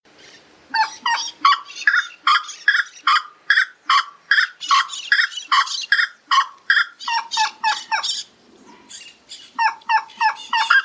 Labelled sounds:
Grey-cowled Wood Rail (Aramides cajaneus)
- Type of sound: song
- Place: Setor Samambaia, mata seca, perto da UFG-Agronomia, Goiânia-Goiás, Brazil
- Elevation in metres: 750
- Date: 2018-12-23 17:49